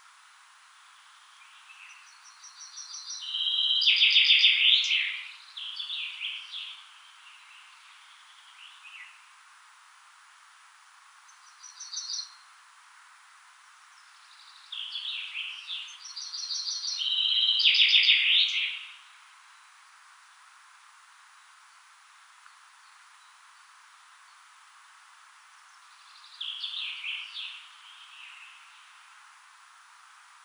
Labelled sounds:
Common Chaffinch (Fringilla coelebs)
- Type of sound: song